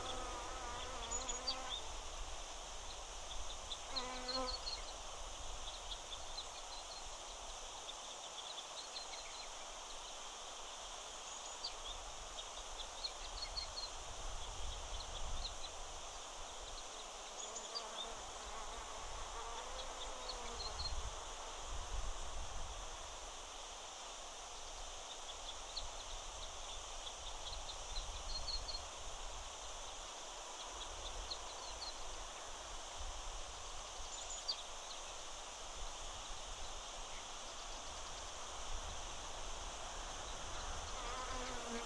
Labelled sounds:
Great Tit (Parus major)
- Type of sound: call